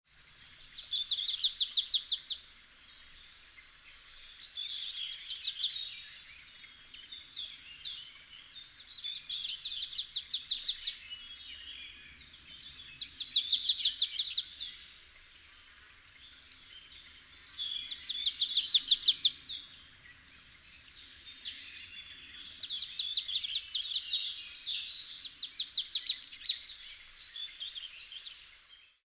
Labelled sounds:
Marsh Tit (Poecile palustris)
- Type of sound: song
- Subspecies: palustris
- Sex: male
- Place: Lazdijų seniūnija (near Virbalai), Lazdijų rajono savivaldybė, Alytaus apskritis, Lithuania
- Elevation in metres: 180
- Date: 2016-06-29 15:00